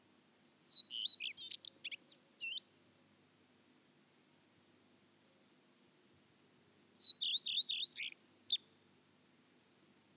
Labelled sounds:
Common Redstart (Phoenicurus phoenicurus)
- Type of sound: song
- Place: Jungfruberget, Falun, Sweden
- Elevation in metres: 180
- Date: 1981-06-01 06:30
- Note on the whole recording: Song with some mimicry from the top of a pine in the forest